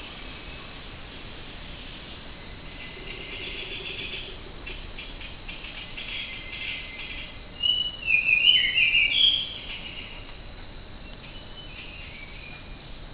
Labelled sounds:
Pale Blue Flycatcher (Cyornis unicolor)
- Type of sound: song